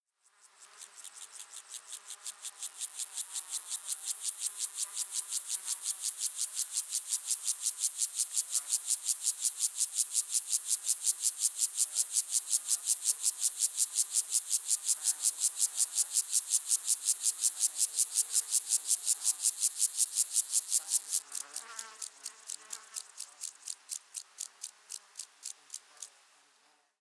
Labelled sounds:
Gomphocerus sibiricus
- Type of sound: calling song
- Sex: male
- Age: adult
- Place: Saint-Julien-en-Beauchêne, Hautes-Alpes, Provence-Alpes-Côte d'Azur, France
- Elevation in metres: 1700
- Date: 2015-07-18 14:30